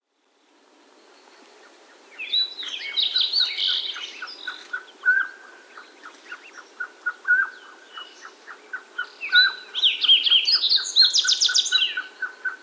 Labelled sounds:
Mountain Quail (Oreortyx pictus)
- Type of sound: call
- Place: Antelope Valley Road, Tahoe National Forest (near Loyalton), Sierra, California, United States
- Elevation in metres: 1600
- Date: 2013-06-13 7:55